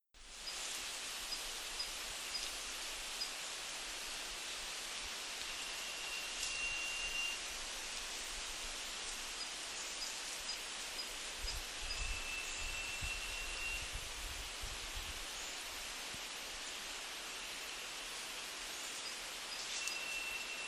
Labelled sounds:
Black-and-gold Cotinga (Lipaugus ater)
- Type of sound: song
- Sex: male
- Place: Parte Alta de Ubatuba (Vargem Grande/Pico da Saudade), SP, Brazil
- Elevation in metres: 1200
- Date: 2018-07-28 14:41
- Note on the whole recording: Espécie recentemente descoberta no município de Ubatuba (Rizzo, Matoszko, Mattos, Piacentini, Lima & Schuch - 2011), até então sua ocorrência era conhecida apenas nas serras da Mantiqueira, Itatiaia e outras localidades mais interioranas . Neste registro, estávamos em um pequeno vale onde corre um riacho florestal que liga com o Rio Poruba em altitude acima dos 1200 metros. A ave vocalizava naturalmente do outro lado deste vale , e não foi visualizada . Mesmo assim pudemos ver uma fêmea que forrageava nas copas do "nosso" lado do vale . Pequena expedição de reconhecimento com Lucas Ramiro e Francisco Menoret